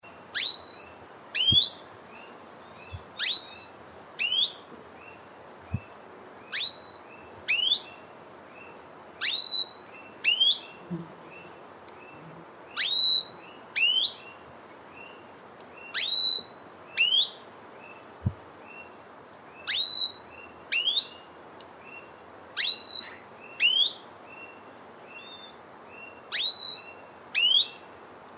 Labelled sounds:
Ochre-cheeked Spinetail (Synallaxis scutata)
- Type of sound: song
- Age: adult
- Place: Córrego Bebedouro, Patrocínio, Minas Gerais state, Brazil
- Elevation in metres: 1000
- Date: 2021-06-03 13:00